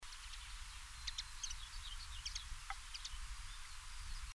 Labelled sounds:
Common Linnet (Linaria cannabina)
- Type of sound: flight call
- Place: Bavaria (near Egenhofen), Oberbayern, Bayern, Germany
- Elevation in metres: 500
- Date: 2017-07-13 09:00